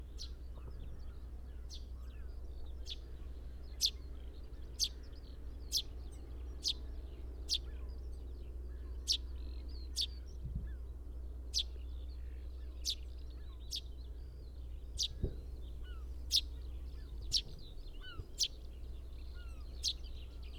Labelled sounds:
Eurasian Tree Sparrow (Passer montanus)
- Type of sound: call
- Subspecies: montanus
- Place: Ryedale District (near West Heslerton), North Yorkshire, England, United Kingdom
- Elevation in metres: 160
- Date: 2018-03-14 06:50